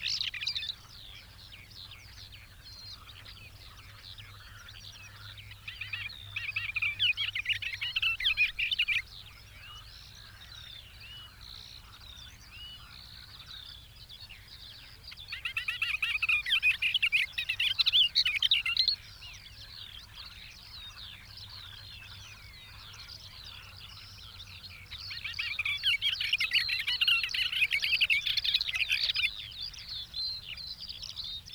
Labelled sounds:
Booted Warbler (Iduna caligata)
- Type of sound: song